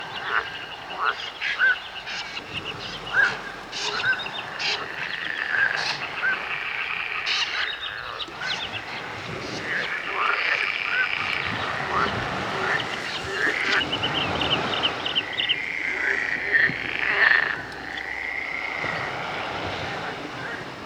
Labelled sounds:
Common Snipe (Gallinago gallinago)
- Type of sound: flight call
- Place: Rogliano, Haute-Corse, Corse, France
- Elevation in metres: 0
- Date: 2023-05-03 21:00
- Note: Three Common Snipes and two Great Snipes flying together